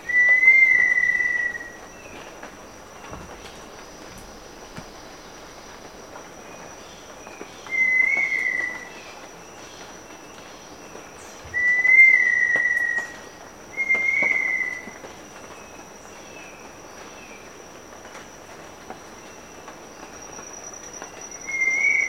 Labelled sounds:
Little Tinamou (Crypturellus soui)
- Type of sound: song